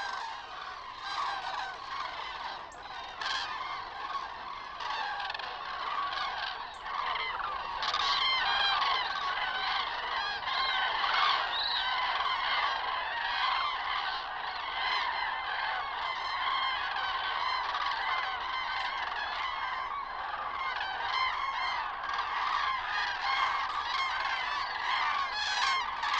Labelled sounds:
Common Crane (Grus grus)